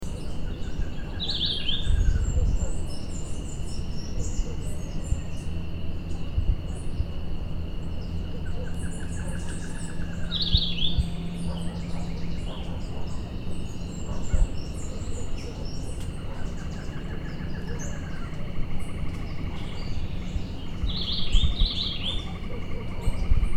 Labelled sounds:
Rufous-naped Greenlet (Pachysylvia semibrunnea)
- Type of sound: song
- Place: Ibague, Tolima, Colombia
- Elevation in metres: 1800
- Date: 2008-02-17 06:55
- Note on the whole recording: Mark the double-song sometimes